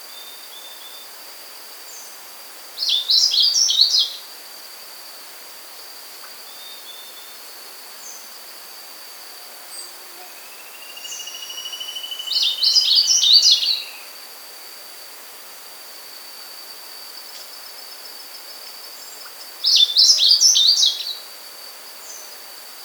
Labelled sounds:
Blackish-blue Seedeater (Amaurospiza moesta)
- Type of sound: song